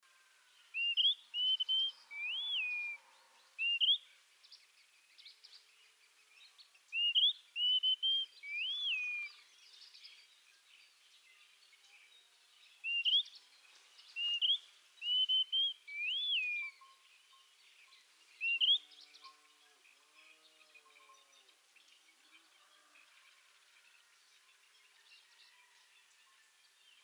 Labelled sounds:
Greater Pewee (Contopus pertinax)
- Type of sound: dawn song
- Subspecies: pertinax
- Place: Rancho Santa Barbara, Sonora, Mexico
- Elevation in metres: 1300
- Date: 2016-03-22 06:31
- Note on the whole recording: dawn song before sunrise on a tall, dead tree, with intermittent foraging